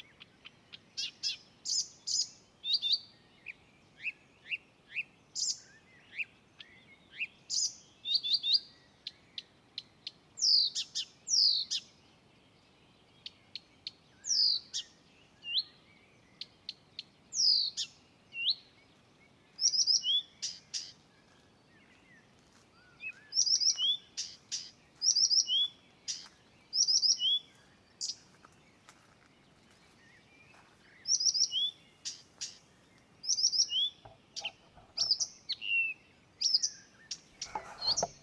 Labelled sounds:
Blyth's Reed Warbler (Acrocephalus dumetorum)
- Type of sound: song